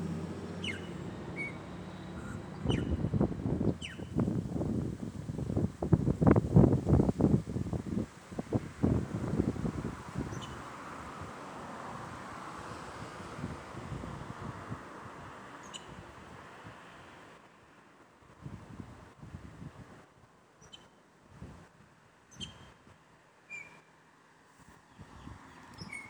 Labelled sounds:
Australasian Figbird (Sphecotheres vieilloti)
- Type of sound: song